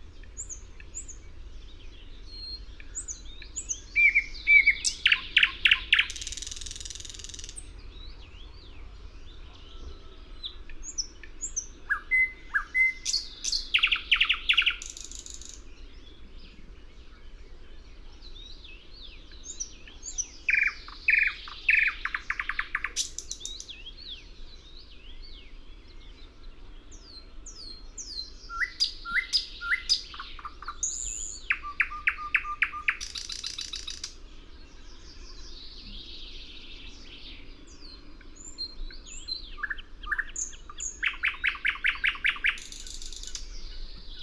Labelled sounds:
Thrush Nightingale (Luscinia luscinia)
- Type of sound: song